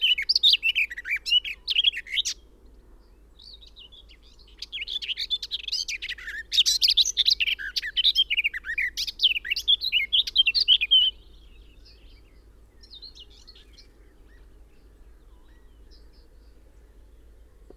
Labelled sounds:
Garden Warbler (Sylvia borin)
- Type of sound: song
- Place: Ryedale District (near West Lutton), North Yorkshire, England, United Kingdom
- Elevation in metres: 100
- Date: 2018-05-08 06:27